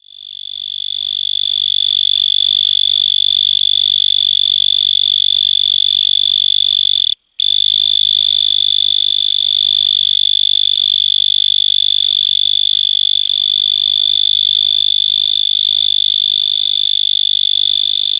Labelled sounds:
Vineyard Mole-cricket (Gryllotalpa vineae)
- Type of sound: calling song
- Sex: male
- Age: adult
- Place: Arrondissement de Béziers (near Cébazan), Hérault, Occitanie, France
- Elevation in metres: 140
- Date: 2007-04-29 20:55